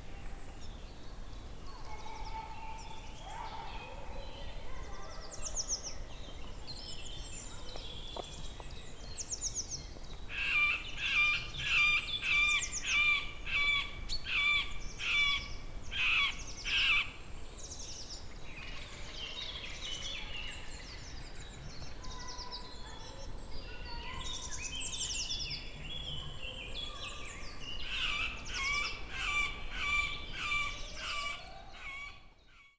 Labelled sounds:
Middle Spotted Woodpecker (Dendrocoptes medius)
- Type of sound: song